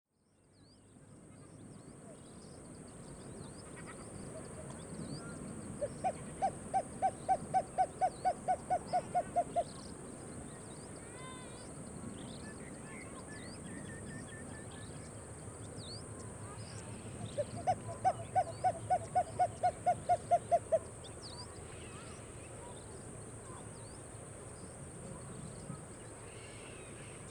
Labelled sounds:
Malagasy Coucal (Centropus toulou)
- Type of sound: song
- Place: La Mangrove, Toliara, Madagascar
- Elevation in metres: 0
- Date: 2015-11-07 17:35